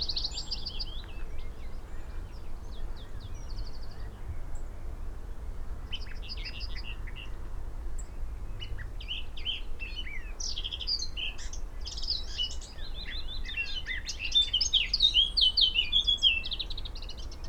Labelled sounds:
Eurasian Blackcap (Sylvia atricapilla)
- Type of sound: song